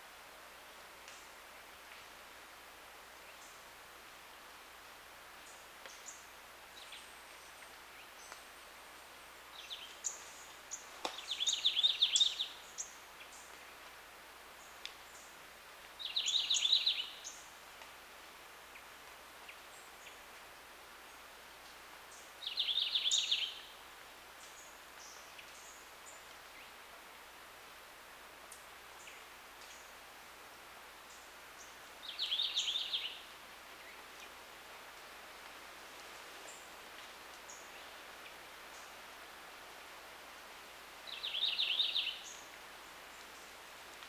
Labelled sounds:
Rufous-naped Greenlet (Pachysylvia semibrunnea)
- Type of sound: song